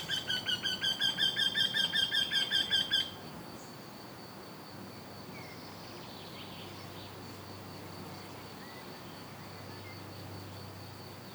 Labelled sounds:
Eurasian Wryneck (Jynx torquilla)
- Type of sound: song